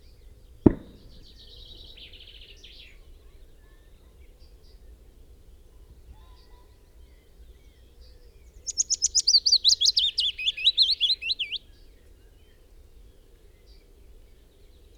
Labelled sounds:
Willow Warbler (Phylloscopus trochilus)
- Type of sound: song